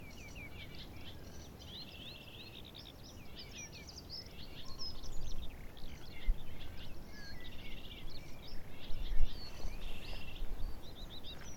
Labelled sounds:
Sedge Warbler (Acrocephalus schoenobaenus)
- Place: Altmarkkreis Salzwedel (near Klötze), Sachsen-Anhalt, Germany
- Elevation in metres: 60
- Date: 2021-05-03 07:00
- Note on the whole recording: Olympus LS-P2 - recording not modified. Bird singing at the edge of wetlands in bushes